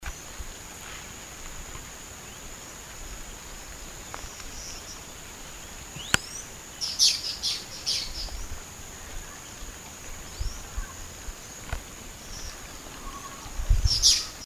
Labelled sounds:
Sulphury Flycatcher (Tyrannopsis sulphurea)
- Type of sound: song
- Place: Puerto Lopez, Meta, Colombia
- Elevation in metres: 170
- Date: 2013-03-06 12:00